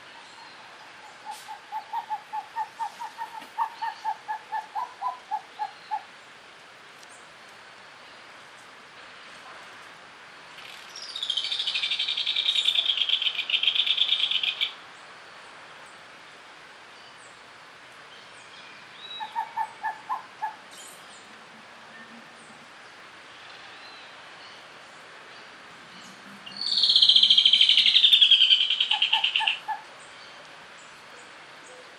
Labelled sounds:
Amazon Kingfisher (Chloroceryle amazona)
- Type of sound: song